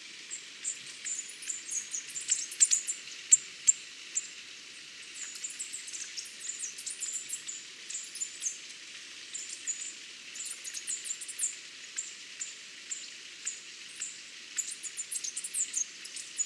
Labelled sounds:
Yellow-thighed Finch (Pselliophorus tibialis)
- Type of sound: interaction call